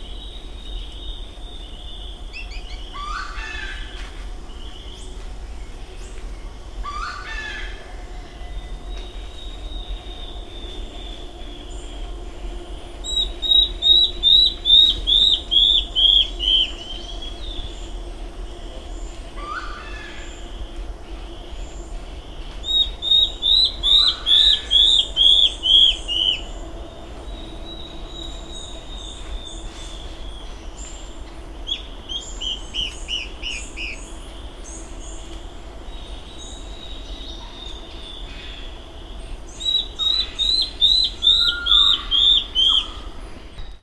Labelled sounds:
Black-faced Antbird (Myrmoborus myotherinus)
- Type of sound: song